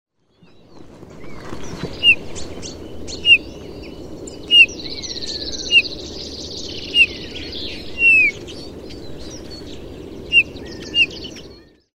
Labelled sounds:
Eurasian Bullfinch (Pyrrhula pyrrhula)
- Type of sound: call
- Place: Deidesheim (near Bad Dürkheim), Rhineland-Palatinate, Germany
- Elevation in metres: 190
- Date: 2013-03-28 07:45
- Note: Female bird calling from the top of a tree in extensively farmed vineyards on one of the first warm and sunny days in spring. Day with remarkable passerine migration. This individual most probably a migrant. At least two conspecifics close by. Equipment: Telinga Pro 7 Stereo Dat Mic, Sound Devices 702